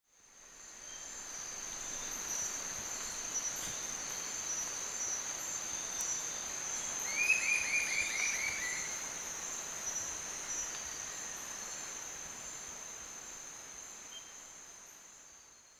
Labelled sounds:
Curve-billed Scythebill (Campylorhamphus procurvoides)
- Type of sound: dawn song
- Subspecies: procurvoides
- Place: Roura, Montagne Maripa, French Guiana
- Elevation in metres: 20
- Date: 2010-07-14 06:30